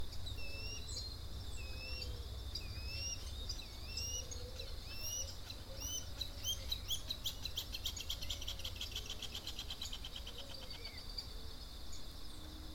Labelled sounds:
Crescent-chested Puffbird (Malacoptila striata)
- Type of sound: song
- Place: Botucatu, São Paulo, Brazil
- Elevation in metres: 850
- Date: 2018-07-23 09:00